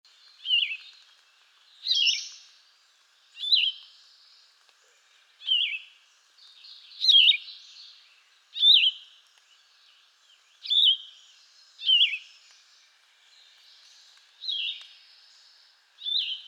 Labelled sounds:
Yellow-throated Vireo (Vireo flavifrons)
- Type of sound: song
- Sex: male
- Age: adult
- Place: McCormack Lake, Mark Twain NF, MO, United States
- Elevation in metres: 180
- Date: 2023-05-11 08:16
- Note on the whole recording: song from crowns about 20 m up; drippy morning